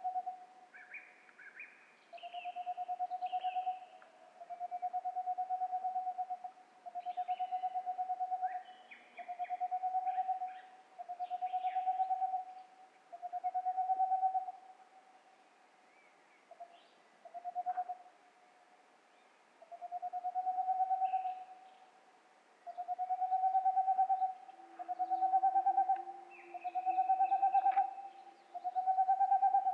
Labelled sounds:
Boreal Owl (Aegolius funereus)
- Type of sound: song